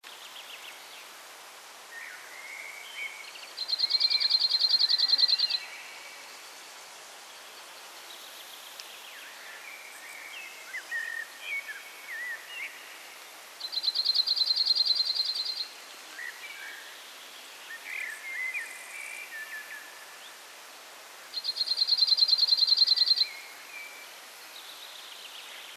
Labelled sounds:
Cirl Bunting (Emberiza cirlus)
- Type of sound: song
- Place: Brac, Postira env., Croatia
- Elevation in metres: 110
- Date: 2019-06-21 10:24